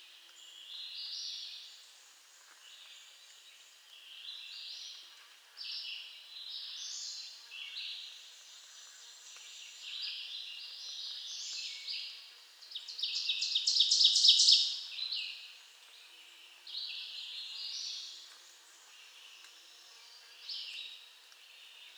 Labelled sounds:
Ovenbird (Seiurus aurocapilla)
- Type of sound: song